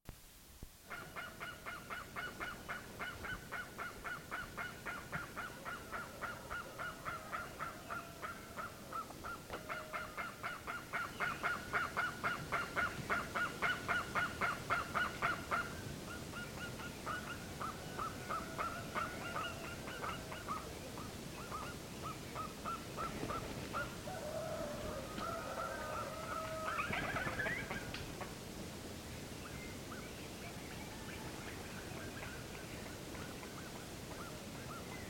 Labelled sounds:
Andean Guan (Penelope montagnii)
- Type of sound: call
- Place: SFF Iguaque, Chiquiza, Boyacá, Colombia
- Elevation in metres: 3200
- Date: 2003-05-15